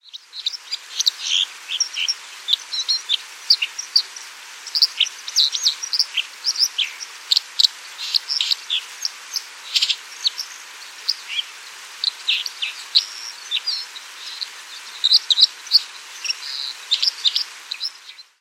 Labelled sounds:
White-throated Dipper (Cinclus cinclus)
- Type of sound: song
- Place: Høylandet, Nord-Trøndelag, Norway
- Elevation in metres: 20
- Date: 2018-03-26 15:00